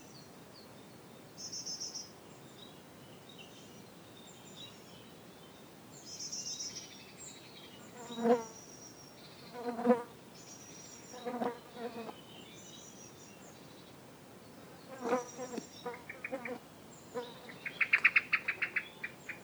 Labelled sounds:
Great Tit (Parus major)
- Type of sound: begging call